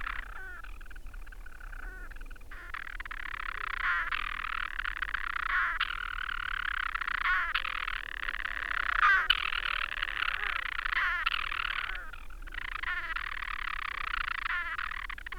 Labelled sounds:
European Storm Petrel (Hydrobates pelagicus)
- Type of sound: song